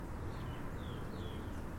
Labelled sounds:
Common Starling (Sturnus vulgaris)
- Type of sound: alarm call
- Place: Bangor, North Down, Northern Ireland, United Kingdom
- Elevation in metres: 30
- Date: 2015-04-02 08:00
- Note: Unusual alarm call of a perched adult Starling. For full discussion (and a different, much better recording of the same sound) see XC264941